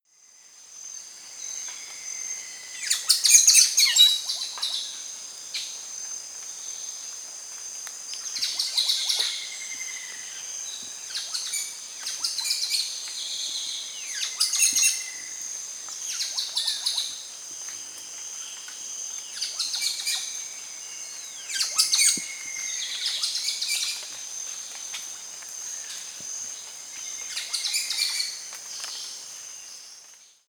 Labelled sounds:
Carib Grackle (Quiscalus lugubris)
- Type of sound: song
- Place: La Poudrière, Cayenne, French Guiana
- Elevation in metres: 0
- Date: 2020-02-25 10:30